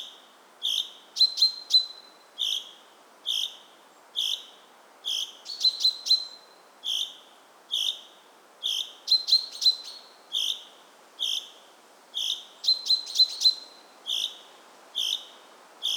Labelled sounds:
Common Chaffinch (Fringilla coelebs)